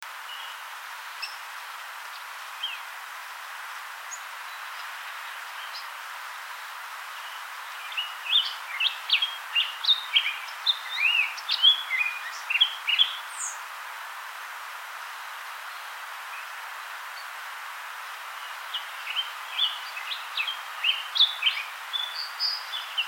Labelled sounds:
Black-headed Grosbeak (Pheucticus melanocephalus)
- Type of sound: call, song
- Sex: male
- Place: 2310 North Wygant Street, North Portland, Multnomah County, Oregon, United States
- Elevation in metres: 60
- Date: 2019-05-02 08:15